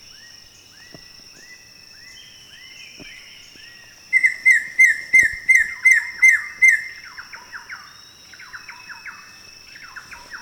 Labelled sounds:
Goeldi's Antbird (Percnostola goeldii)
- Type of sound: song